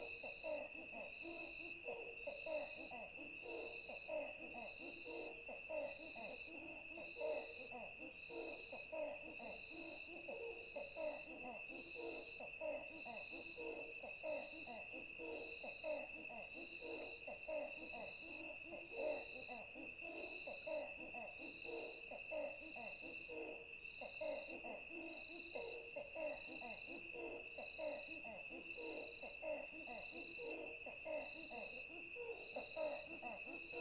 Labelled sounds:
Nkulengu Rail (Himantornis haematopus)
- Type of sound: song